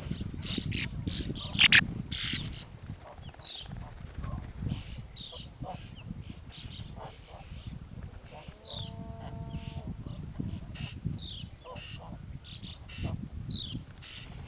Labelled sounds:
Sand Martin (Riparia riparia)
- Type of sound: flight call